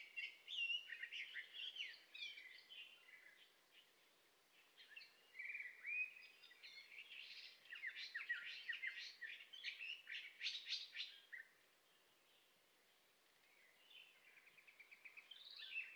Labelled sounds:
Chinese Blackbird (Turdus mandarinus)
- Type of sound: song